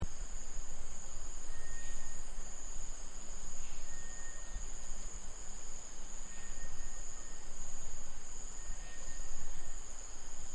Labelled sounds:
Cinereous Tinamou (Crypturellus cinereus)
- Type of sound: song
- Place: Yachana Reserve, Napo, Ecuador
- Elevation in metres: 355
- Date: 2011-03-15 16:59
- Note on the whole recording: very distant bird. recorded from clear-cut agricultural area very adjacent to closed primary forest